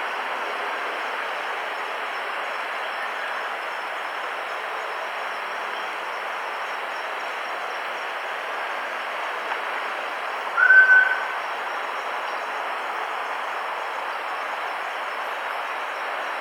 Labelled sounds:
Sulawesi Scops Owl (Otus manadensis)
- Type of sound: song